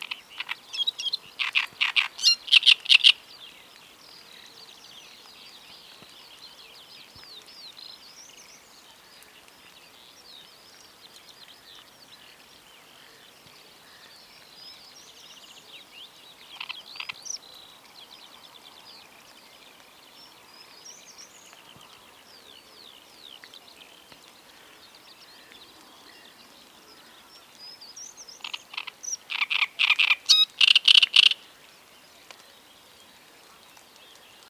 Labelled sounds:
Great Reed Warbler (Acrocephalus arundinaceus)
- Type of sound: song